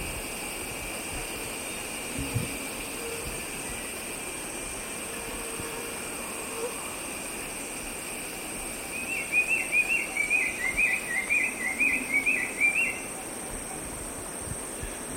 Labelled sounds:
Olive Flyrobin (Kempiella flavovirescens)
- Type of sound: song
- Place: Tangguh, West Papua, Indonesia
- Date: 2002-03-25 08:50